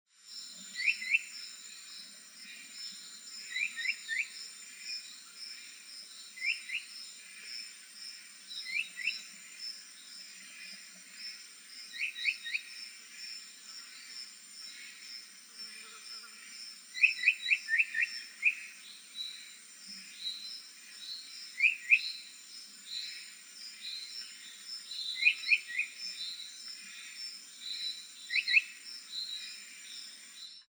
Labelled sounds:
Dwarf Tyrant-Manakin (Tyranneutes stolzmanni)
- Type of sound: call
- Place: ARCC, Madre de Dios, Peru
- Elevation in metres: 240
- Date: 2013-02-23 09:42